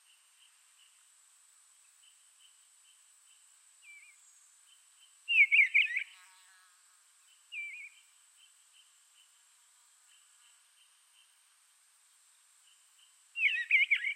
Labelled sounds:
Eastern Bluebird (Sialia sialis)